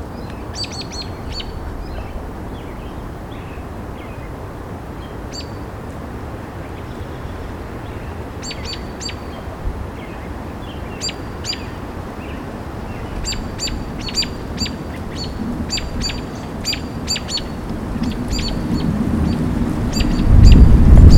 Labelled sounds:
American Robin (Turdus migratorius)
- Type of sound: call